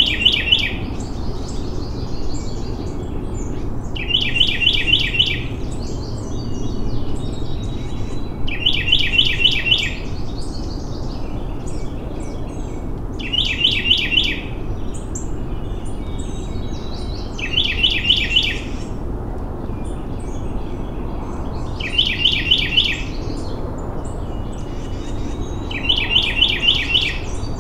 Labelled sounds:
Carolina Wren (Thryothorus ludovicianus)
- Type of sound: song